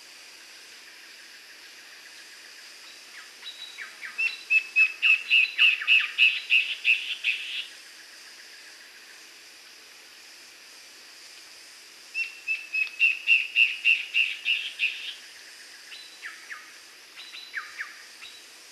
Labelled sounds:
Yellow-breasted Warbling Antbird (Hypocnemis subflava)